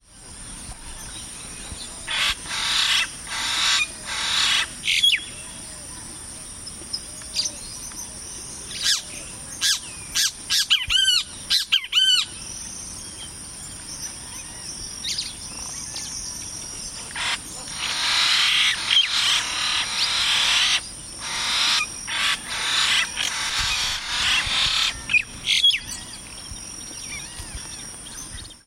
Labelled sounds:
Oriole Blackbird (Gymnomystax mexicanus)
- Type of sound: song
- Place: Los Llanos, Apure, Venezuela
- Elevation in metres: 90
- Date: 2010-01-17 00:00